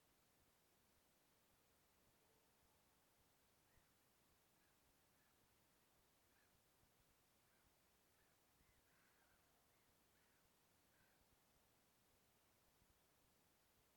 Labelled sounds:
Black-headed Gull (Chroicocephalus ridibundus)
- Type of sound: nocturnal flight call
- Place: Scaldwell, Northamptonshire, United Kingdom
- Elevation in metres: 110
- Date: 2021-02-25 20:06
- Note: • A group of at least 3+ birds flying over. • Light SW winds and clear